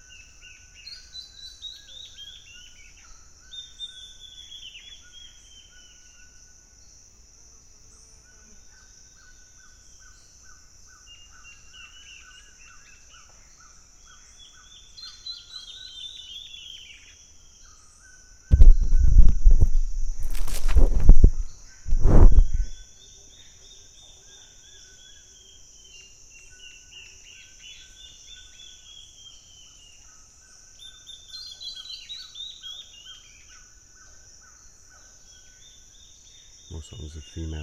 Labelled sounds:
Southern Chestnut-tailed Antbird (Sciaphylax hemimelaena)
- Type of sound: song